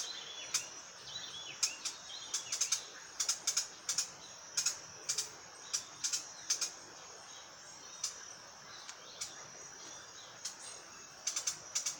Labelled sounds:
Rufous-and-white Wren (Thryophilus rufalbus)
- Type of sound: call